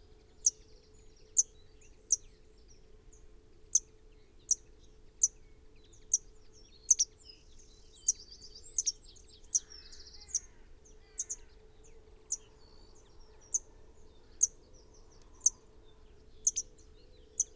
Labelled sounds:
White Wagtail (Motacilla alba)